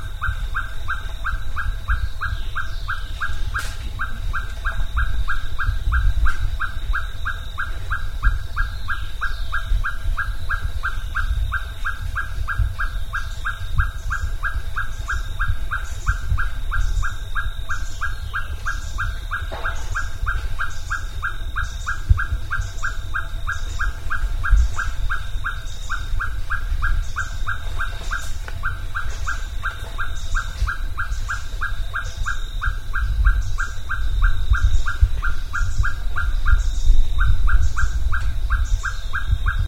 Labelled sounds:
Blackish Tapaculo (Scytalopus latrans)
- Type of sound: song